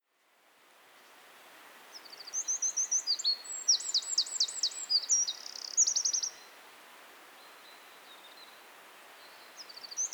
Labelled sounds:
Eurasian Wren (Troglodytes troglodytes)
- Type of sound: song
- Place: Mercantour National Park (near Breil-sur-Roya), Alpes-Maritimes, Provence-Alpes-Côte d'Azur, France
- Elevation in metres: 800
- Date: 2015-04-05 08:00
- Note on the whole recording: High-pass filter (2500Hz, 6dB)